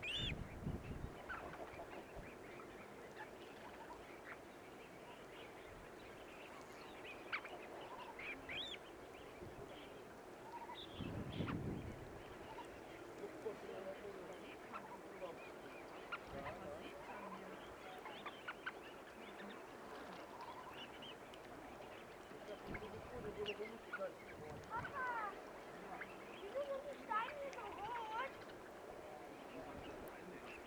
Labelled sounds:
Dunlin (Calidris alpina)